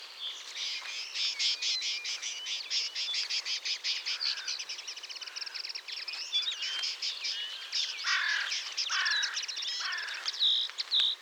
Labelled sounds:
Common Linnet (Linaria cannabina)
- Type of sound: call, flight call, song
- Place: Moisson, Yvelines, Île-de-France, France
- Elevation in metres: 30
- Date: 2020-03-14 07:30